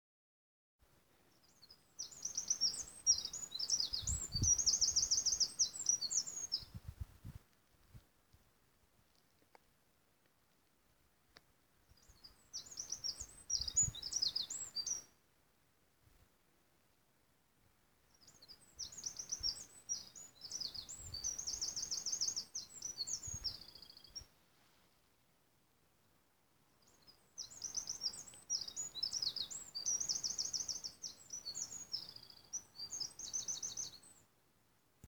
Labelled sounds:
Eurasian Wren (Troglodytes troglodytes)
- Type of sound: song
- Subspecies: cypriotes
- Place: Tsada, Paphos, Cyprus
- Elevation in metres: 500
- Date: 2015-01-29 16:00
- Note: A new possible breeding location, away from riverine forest. In full song in mid-winter was unusual. Agitated and in song for all the time I was present, about 20 mins